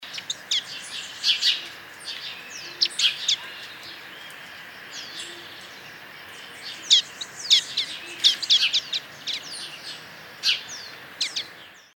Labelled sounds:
Common Waxbill (Estrilda astrild)
- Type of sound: call
- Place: São Paulo city, Brazil
- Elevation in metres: 790
- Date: 2005-07-31 06:38
- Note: Two birds on a tree in a city garden